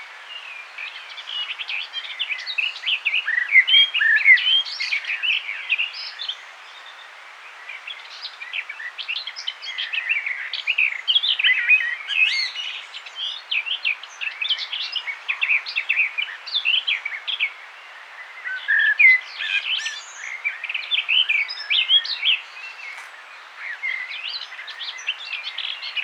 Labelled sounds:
Garden Warbler (Sylvia borin)
- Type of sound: song